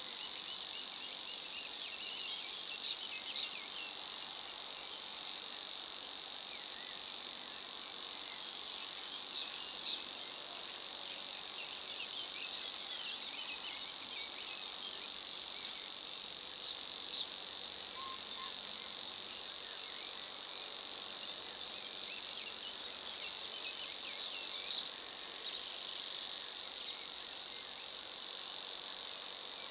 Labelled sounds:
Savi's Warbler (Locustella luscinioides)